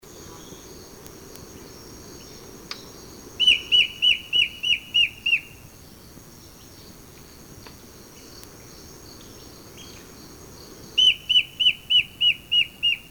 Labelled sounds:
Zeledon's Antbird (Percnostola zeledoni)
- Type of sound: song
- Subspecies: berlepschi
- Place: Santo Domingo: 'Tinalandia', Ecuador
- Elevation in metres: 850
- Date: 1992-09-17 08:00